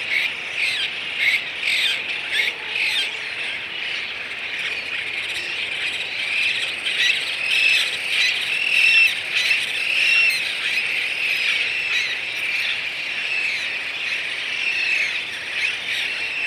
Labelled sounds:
Cassin's Auklet (Ptychoramphus aleuticus)
- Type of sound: song